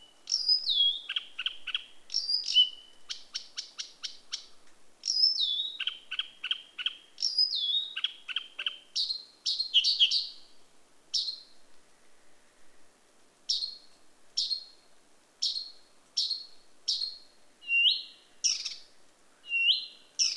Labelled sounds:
Blyth's Reed Warbler (Acrocephalus dumetorum)